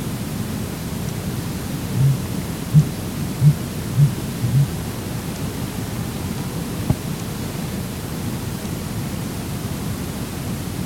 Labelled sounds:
Sooty Grouse (Dendragapus fuliginosus)
- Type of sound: song